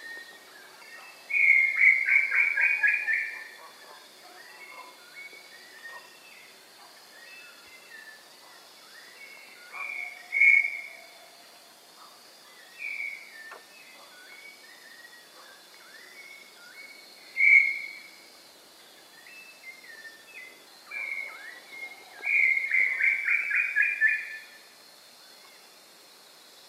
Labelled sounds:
Brown Tinamou (Crypturellus obsoletus)
- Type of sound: song